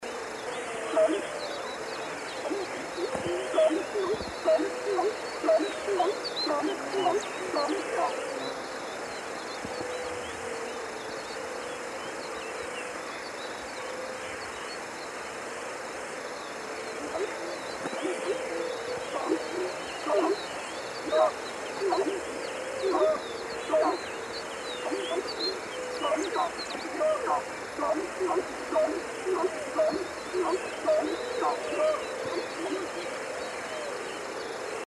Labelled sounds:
Horned Screamer (Anhima cornuta)
- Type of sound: duet
- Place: Igarapé do Franquinho, Ilha do Bailique, Arquipélago do Bailique, Macapá, Amapá, Brazil
- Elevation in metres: 10
- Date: 1996-11-16 6:40